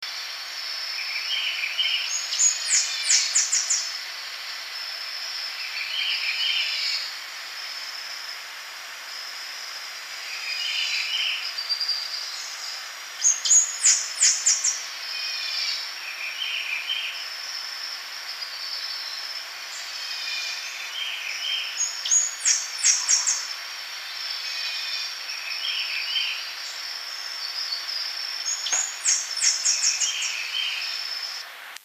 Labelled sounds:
Saffron-billed Sparrow (Arremon flavirostris)
- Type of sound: song
- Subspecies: polionotus
- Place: Parque Estadual Mata São Francisco, Cornélio Procópio, PR, Brazil
- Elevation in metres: 520
- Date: 2008-04-11